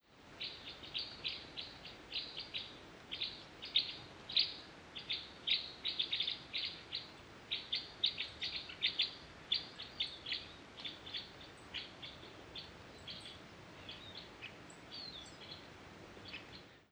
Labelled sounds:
Red Crossbill (Loxia curvirostra)
- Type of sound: flight call
- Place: Stor-Bränntjärnmyran, Vindeln Municipality, Västerbottens län, Sweden
- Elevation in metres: 220
- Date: 2021-09-19 18:00